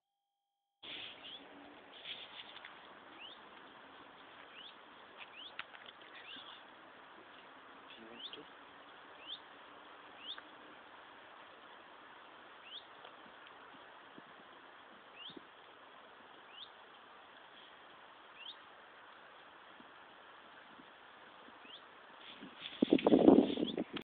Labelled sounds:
Common Chiffchaff (Phylloscopus collybita)
- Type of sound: call
- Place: Montreuil, Seine-Saint-Denis, Île-de-France, France
- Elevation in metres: 100
- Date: 2014-08-15 15:00
- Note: This is probably a easy id for local birders. I'm new to European birds. The bird was fairly close in thick bushes beside the path. My wife and I tried for 10 minutes to get a view of the bird, but no luck. Sorry the volume is a bit low and there is some wind noise